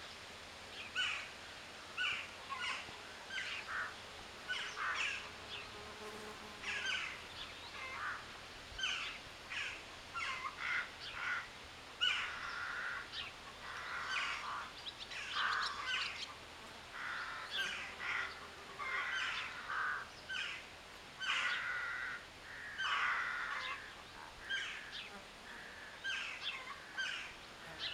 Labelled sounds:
Western Jackdaw (Coloeus monedula)
- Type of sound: call